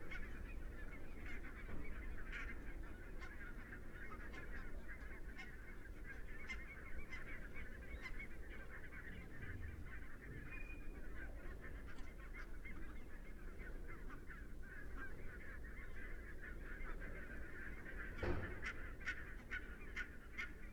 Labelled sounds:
Barnacle Goose (Branta leucopsis)